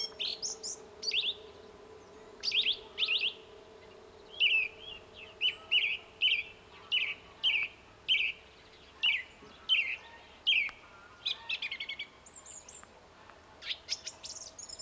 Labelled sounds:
Song Thrush (Turdus philomelos)
- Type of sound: song